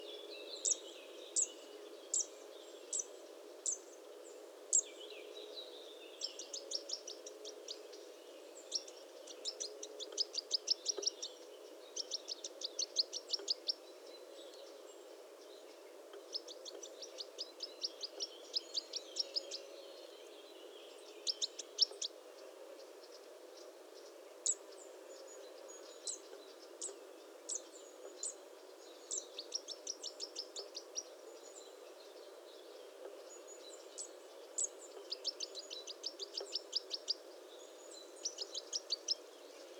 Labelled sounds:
Zitting Cisticola (Cisticola juncidis)
- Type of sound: flight call
- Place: Caderousse, Vaucluse, Provence-Alpes-Côte d'Azur, France
- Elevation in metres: 30
- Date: 2020-04-06 11:00